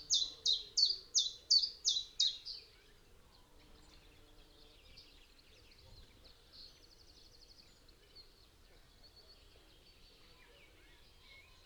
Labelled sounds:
Common Chiffchaff (Phylloscopus collybita)
- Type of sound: song